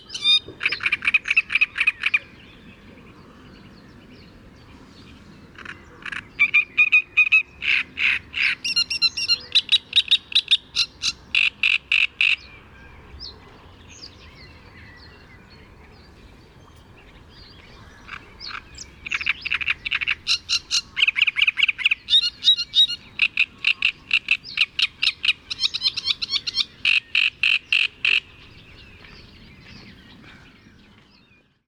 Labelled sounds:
Great Reed Warbler (Acrocephalus arundinaceus)
- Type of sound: song